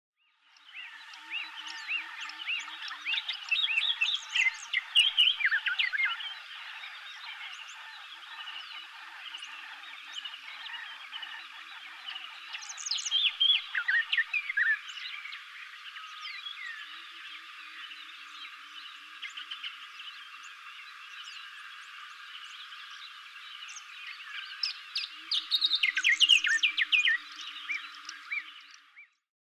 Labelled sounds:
Moustached Grass Warbler (Melocichla mentalis)
- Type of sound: song
- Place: Kawambwa area, Luapula province, Zambia
- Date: 2016-09-17 06:30